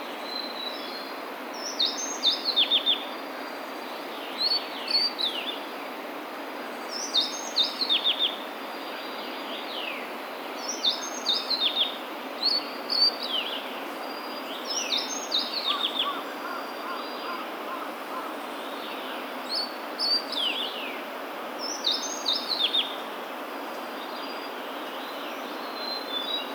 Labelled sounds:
Yellow Tit (Machlolophus holsti)
- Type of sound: call